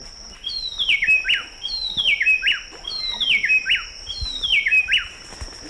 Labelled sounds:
Sooty-headed Wren (Pheugopedius spadix)
- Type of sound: song
- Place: Darien Cana, Panama
- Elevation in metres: 600
- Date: 1995-04-15 06:15
- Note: ID certainty 100%. (Archiv. tape 28 side B track 20 seq. A)